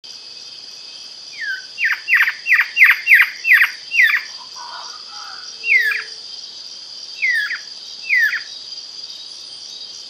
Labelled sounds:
Great Antshrike (Taraba major)
- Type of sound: song
- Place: Pousada Piuval, Transpantaneira km 12, Poconé, MT, Brazil
- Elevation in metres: 120
- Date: 2017-10-18 09:01